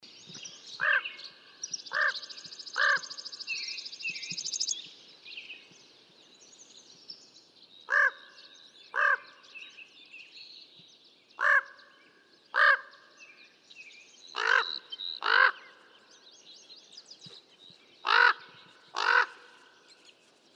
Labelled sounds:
Northern Raven (Corvus corax)
- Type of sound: call
- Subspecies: sinuatus
- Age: adult
- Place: Lower Penstemon CG, South Hills, Idaho, United States
- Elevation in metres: 2000
- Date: 2018-06-14 05:05
- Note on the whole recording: single bird in flight